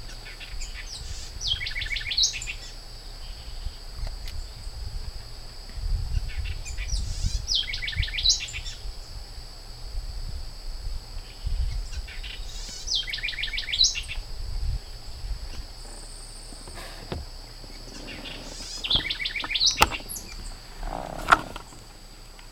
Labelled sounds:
House Wren (Troglodytes aedon)
- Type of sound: song